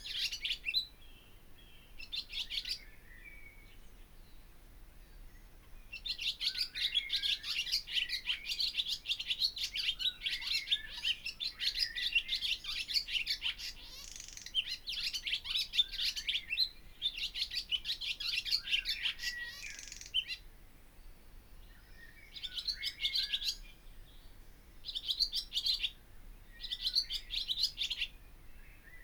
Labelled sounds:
Barn Swallow (Hirundo rustica)
- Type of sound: song